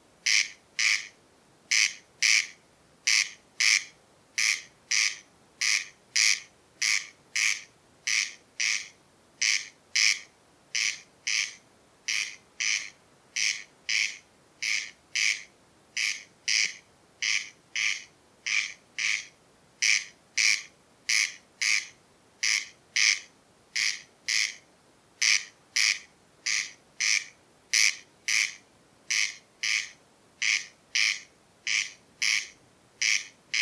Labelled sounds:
Corn Crake (Crex crex)
- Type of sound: song